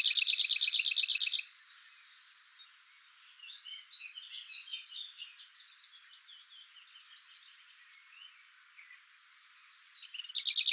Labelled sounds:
Lesser Whitethroat (Curruca curruca)
- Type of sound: song